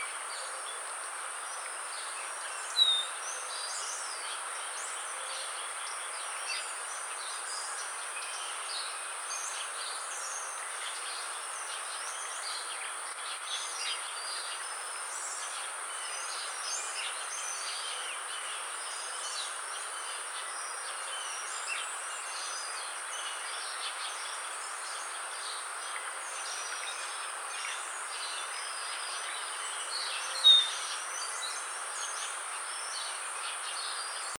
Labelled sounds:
Bronzed Cowbird (Molothrus aeneus)